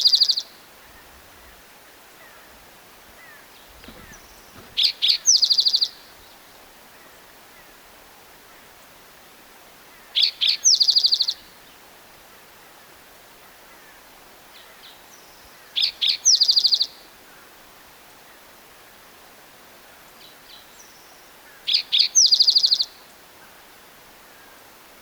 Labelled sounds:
Spotted Towhee (Pipilo maculatus)
- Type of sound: song